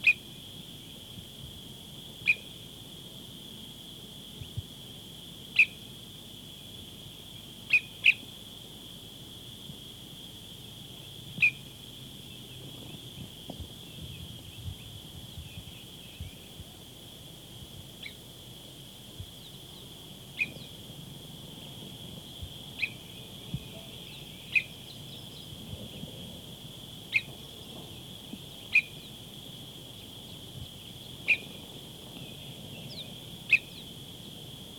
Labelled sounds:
Maranon Crescentchest (Melanopareia maranonica)
- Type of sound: call